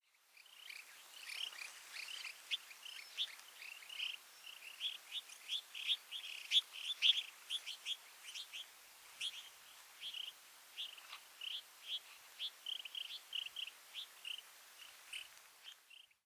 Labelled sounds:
Desert Finch (Rhodospiza obsoleta)
- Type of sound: call
- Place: Shardara district, South Kazakhstan, Kazakhstan
- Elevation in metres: 220
- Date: 2011-04-06 08:30